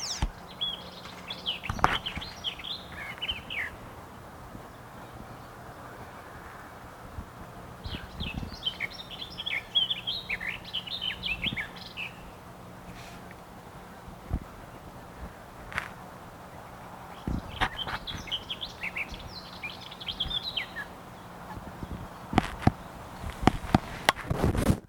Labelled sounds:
Garden Warbler (Sylvia borin)
- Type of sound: song